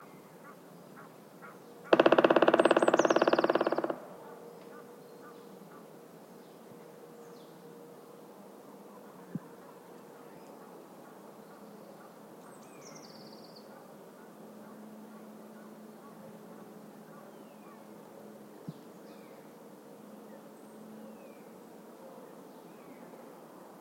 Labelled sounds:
Black Woodpecker (Dryocopus martius)
- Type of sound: drumming
- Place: Gampelen, Erlach, Bern, Switzerland
- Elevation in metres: 440
- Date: 2016-02-11 11:00